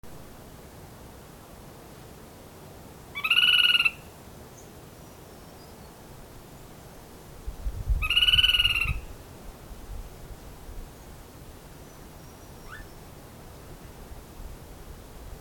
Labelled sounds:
Spillmann's Tapaculo (Scytalopus spillmanni)
- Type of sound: song
- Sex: female
- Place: Sonsón, Antioquia, Colombia
- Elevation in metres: 2800
- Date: 2014-07-25 06:50